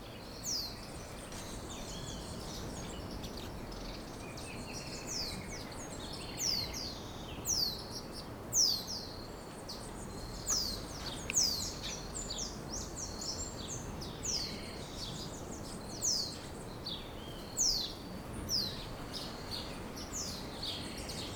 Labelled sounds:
Blue-and-white Swallow (Pygochelidon cyanoleuca)
- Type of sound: flight call, song
- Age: adult
- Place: São Sebastião, Praia da Juréia São Paulo-SP Brasil, Brazil
- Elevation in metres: 10
- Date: 2022-09-27 6:44
- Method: in the hand